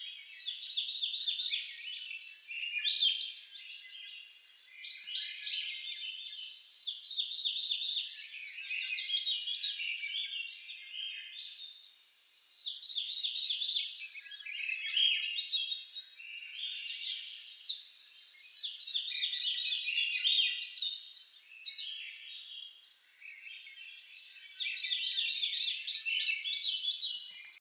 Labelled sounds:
American Redstart (Setophaga ruticilla)
- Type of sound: song